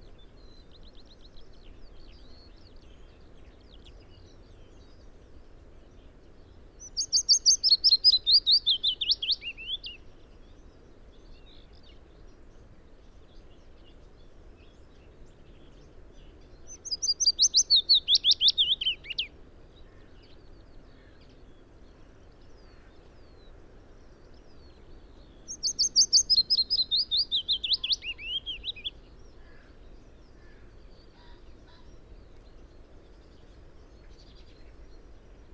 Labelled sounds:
Willow Warbler (Phylloscopus trochilus)
- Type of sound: song